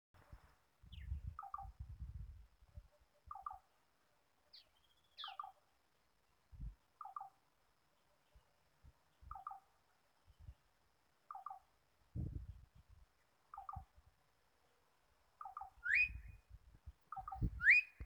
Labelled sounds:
Slate-colored Boubou (Laniarius funebris)
- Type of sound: call
- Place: tawi conservancy, amboseli, Kenya
- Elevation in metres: 1200
- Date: 2017-06-04 09:30
- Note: bird seen feeding on top of a tree while calling a few metres away from me